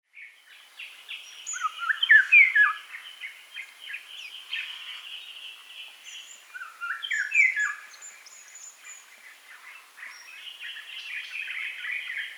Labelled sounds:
Rwenzori Hill Babbler (Sylvia atriceps)
- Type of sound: song
- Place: Ruhija, Bwindi Impenetrable Forest, Kisoro, Western Region, Uganda
- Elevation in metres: 2400
- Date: 2015-02-26 07:25